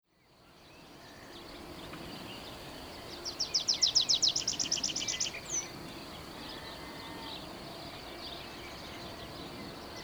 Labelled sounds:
Tree Pipit (Anthus trivialis)
- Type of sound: song
- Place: Naturpark Stromberg-Heuchelberg, Baden-Württemberg, Germany
- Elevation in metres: 380
- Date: 2015-06-01
- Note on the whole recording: Perched on small tree. Southern slope with few trees and bushes between forest and meadows / farmland. Noon